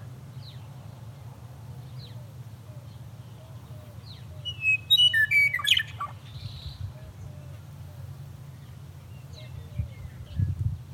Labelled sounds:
Western Meadowlark (Sturnella neglecta)
- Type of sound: song